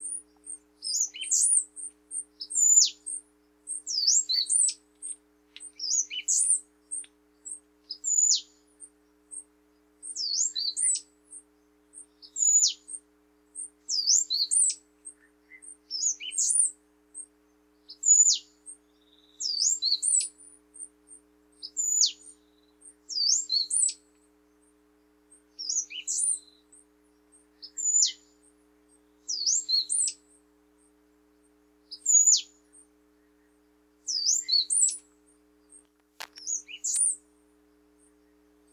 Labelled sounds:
Grey-browed Brushfinch (Arremon assimilis)
- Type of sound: song
- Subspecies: poliophrys
- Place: Apaya-Andamarca road, Junín, Peru
- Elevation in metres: 3200
- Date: 2018-03-08 11:00